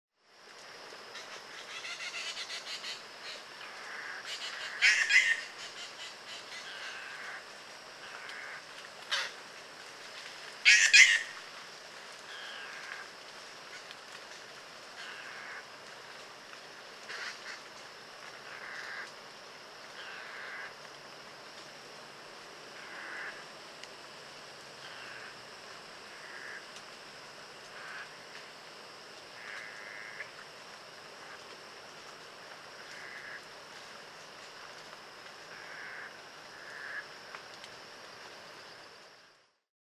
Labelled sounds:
Bornean Treepie (Dendrocitta cinerascens)
- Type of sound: call
- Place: Area around Rafflesia Centre, Crocker Range, Sabah, Borneo, Malaysia
- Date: 2017-02-01 17:00